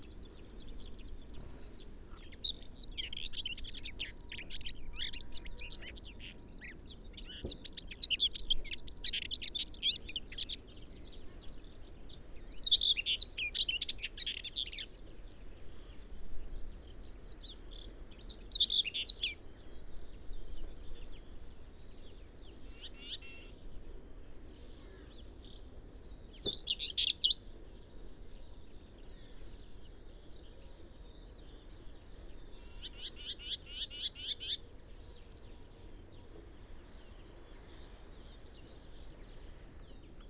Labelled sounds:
Common Whitethroat (Curruca communis)
- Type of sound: song
- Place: Ryedale District (near West Heslerton), North Yorkshire, England, United Kingdom
- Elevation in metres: 170
- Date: 2017-05-03 07:05